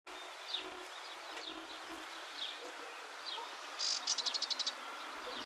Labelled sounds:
Sardinian Warbler (Curruca melanocephala)
- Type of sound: call
- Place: cerca del pantano de la minilla, sevilla, andalucía, Spain
- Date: 2015-05-21